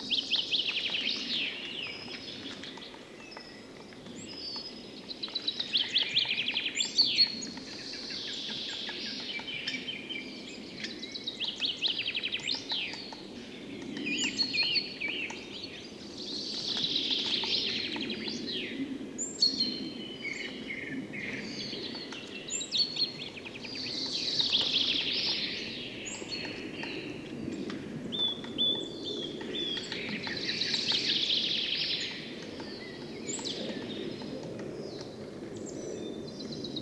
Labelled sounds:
Great Spotted Woodpecker (Dendrocopos major)